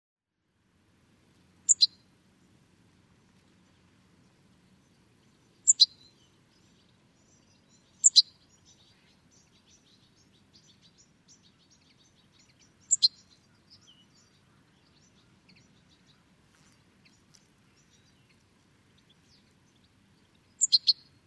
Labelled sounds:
European Goldfinch (Carduelis carduelis)
- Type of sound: call
- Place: Saeftinghe, Zeeland, Netherlands
- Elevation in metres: 0
- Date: 2021-09-02 09:30